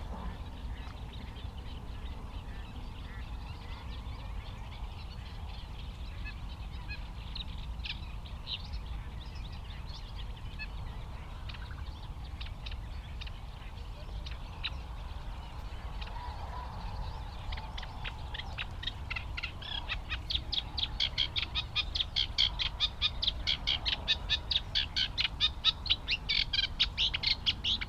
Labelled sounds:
Eurasian Reed Warbler (Acrocephalus scirpaceus)
- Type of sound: song